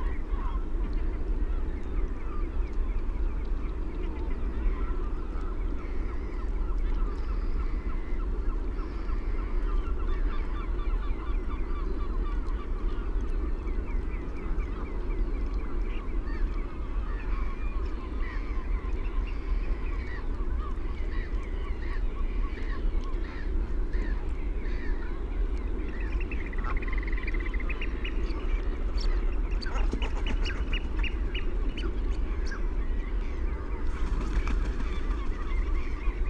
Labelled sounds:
Canada Goose (Branta canadensis)
- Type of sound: call
- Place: Suffolk Coastal District (near Gedgrave), Suffolk, England, United Kingdom
- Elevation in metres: 0
- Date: 2002-03-29
- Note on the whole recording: Canada goose soundscape ... Belpers Lagoon ... RSPB Havergate Island ... some ear rattling background noise ... recorded early morning ... time edited